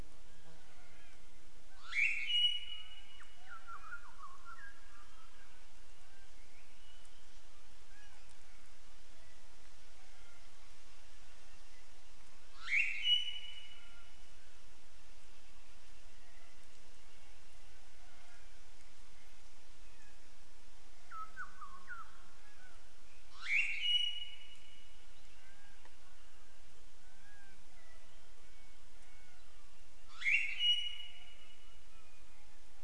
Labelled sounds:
Pied Butcherbird (Cracticus nigrogularis)
- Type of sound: call
- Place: TFM23, Kakadu, West Arnhem Shire, Northern Territory, Australia
- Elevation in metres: 40
- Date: 2018-06-23 6:50